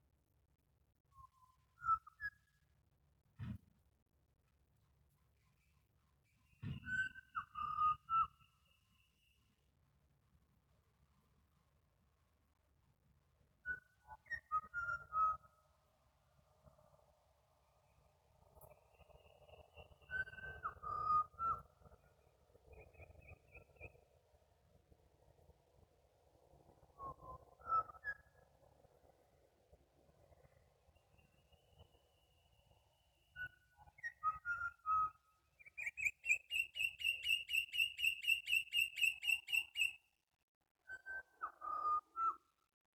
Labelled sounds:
Pied Butcherbird (Cracticus nigrogularis)
- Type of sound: song